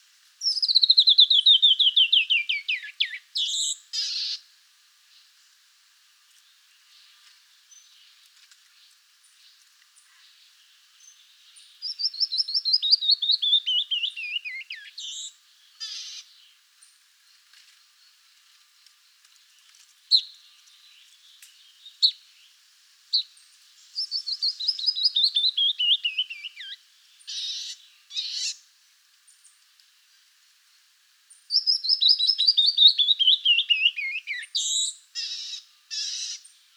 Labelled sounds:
Canyon Wren (Catherpes mexicanus)